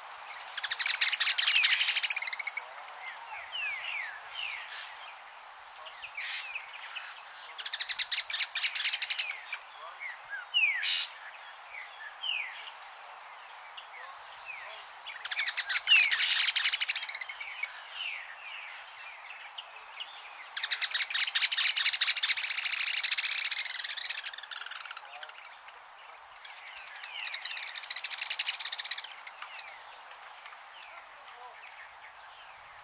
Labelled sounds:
Necklaced Spinetail (Synallaxis stictothorax)
- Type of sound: call